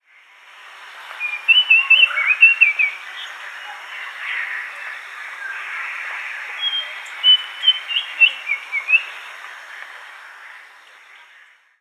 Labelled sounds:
Pale Blue Flycatcher (Cyornis unicolor)
- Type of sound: song
- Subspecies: unicolor
- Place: Back to Nature Eco Resort - Pokhara, Kaski, Gandaki Province, Nepal
- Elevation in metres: 1030
- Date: 2023-11-01 08:11